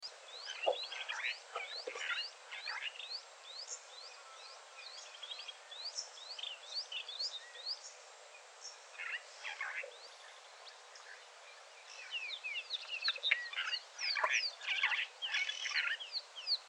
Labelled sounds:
Burchell's Starling (Lamprotornis australis)
- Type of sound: song
- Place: Nylsvley Nature Reserve, South Africa
- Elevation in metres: 1100
- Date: 2019-01-09 06:00